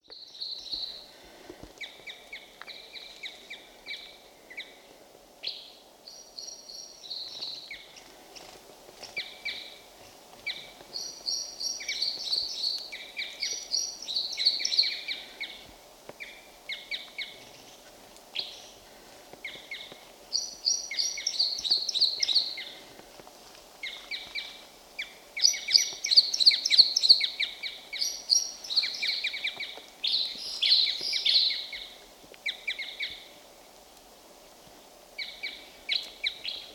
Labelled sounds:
Red Crossbill (Loxia curvirostra)
- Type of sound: call, song
- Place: Stor-Bränntjärnmyran, Vindeln Municipality, Västerbottens län, Sweden
- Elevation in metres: 220
- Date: 2021-11-16 11:00